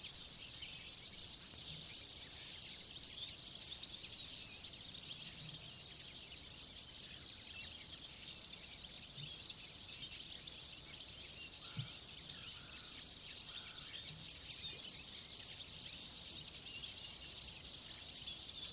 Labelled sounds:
European Serin (Serinus serinus)
- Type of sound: call